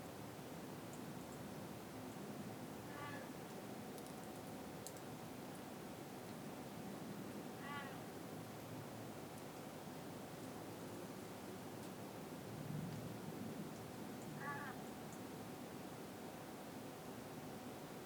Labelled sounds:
Tundra Bean Goose (Anser serrirostris)
- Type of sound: flight call
- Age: adult
- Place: Ida Gerhard, Netherlands
- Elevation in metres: 10
- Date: 2021-09-21 01:02